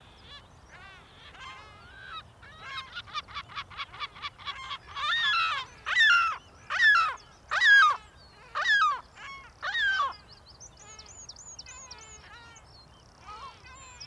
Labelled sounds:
Lesser Black-backed Gull (Larus fuscus)
- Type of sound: alarm call, call
- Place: Skokholm, Pembrokeshire, Wales, United Kingdom
- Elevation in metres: 40
- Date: 2016-05-17 07:00